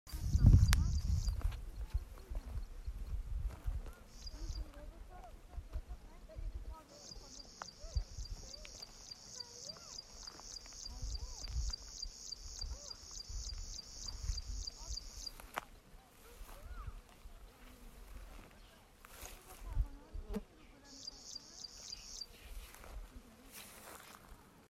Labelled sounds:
Delicate Prinia (Prinia lepida)
- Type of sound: song
- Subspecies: lepida
- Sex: male
- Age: adult
- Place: Khamat, Khuzestan Province, Iran
- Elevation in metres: 80
- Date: 2019-02-21 11:00